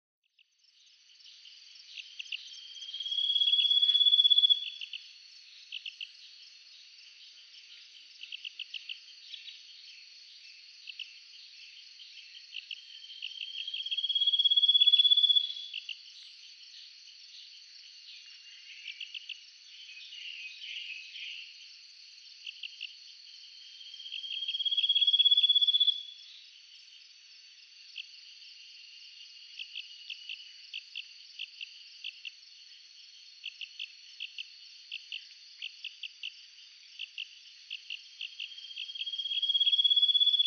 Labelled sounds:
Trilling Cisticola (Cisticola woosnami)
- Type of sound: song
- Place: Mutinondo Wilderness area, Northern Province, Zambia
- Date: 2017-12-13 09:00